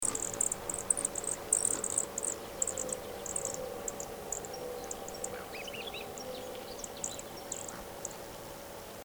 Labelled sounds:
Chilean Woodstar (Eulidia yarrellii)
- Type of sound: call
- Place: Camarones, Arica, Región de Tarapacá, Chile
- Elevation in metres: 110
- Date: 2015-09-28 10:30